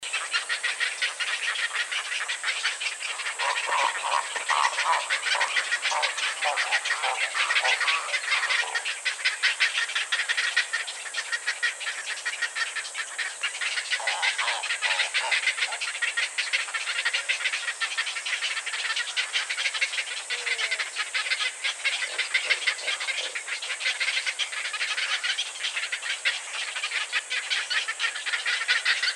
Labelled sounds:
Black-headed Heron (Ardea melanocephala)
- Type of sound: begging call, call
- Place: Makindu (Hunter's Lodge), Kenya
- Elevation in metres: 950
- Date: 2018-11-30 11:38
- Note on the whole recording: Mostly immatures, as well as some adults, in a medium size heronry